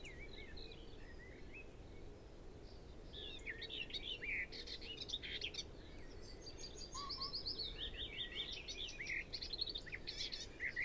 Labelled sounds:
Garden Warbler (Sylvia borin)
- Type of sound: song